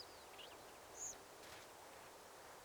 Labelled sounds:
Redwing (Turdus iliacus)
- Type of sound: flight call
- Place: Armorique Natural Regional Park (near Ouessant), Finistère, Bretagne, France
- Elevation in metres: 30
- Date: 2018-10-30 09:00